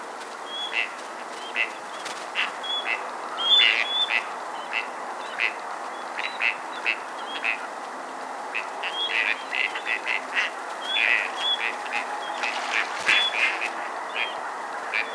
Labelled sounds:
Gadwall (Mareca strepera)
- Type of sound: alarm call, call
- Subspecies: strepera
- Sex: female, male
- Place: Val-de-Reuil, Eure, Normandie, France
- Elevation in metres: 10
- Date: 2018-01-02 08:00